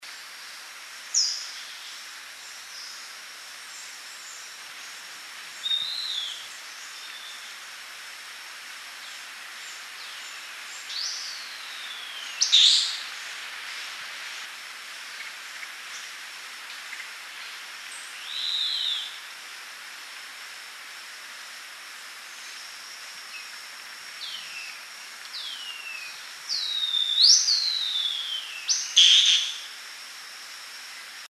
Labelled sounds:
Red-headed Manakin (Ceratopipra rubrocapilla)
- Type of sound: call,song
- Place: Estação Ecológica de Murici, Murici, Alagoas, Brazil
- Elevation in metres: 580
- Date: 2002-10-12 11:24
- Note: DCB 431-8d, males in display